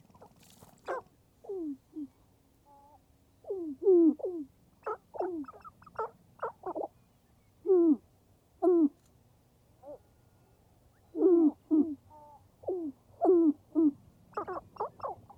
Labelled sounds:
Sharp-tailed Grouse (Tympanuchus phasianellus)
- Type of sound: song